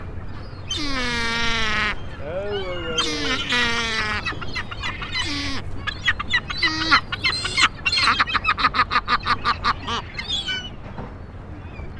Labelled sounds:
Caspian Gull (Larus cachinnans)
- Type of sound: call
- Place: Hamburg, Hamburg, Germany
- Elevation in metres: 0
- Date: 2019-11-24 11:00